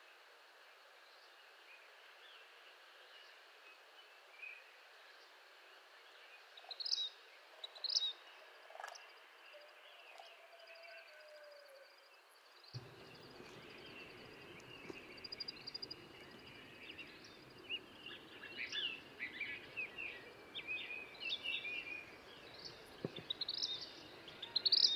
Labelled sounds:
Vermilion Flycatcher (Pyrocephalus obscurus)
- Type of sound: dawn song